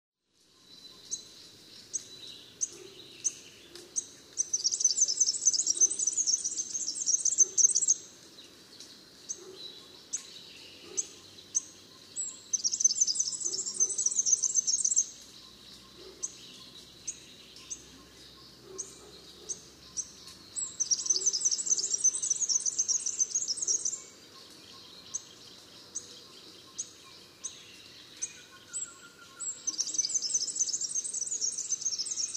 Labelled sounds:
Southern Double-collared Sunbird (Cinnyris chalybeus)